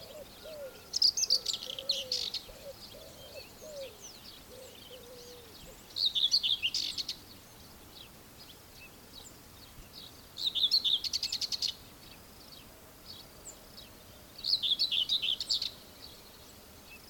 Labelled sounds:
Common Whitethroat (Curruca communis)
- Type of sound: song